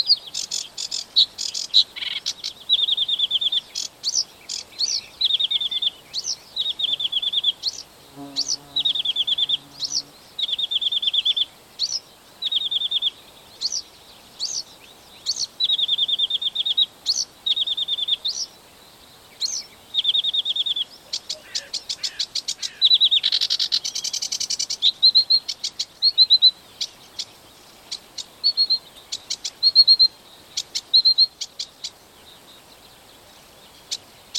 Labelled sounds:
Sedge Warbler (Acrocephalus schoenobaenus)
- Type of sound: song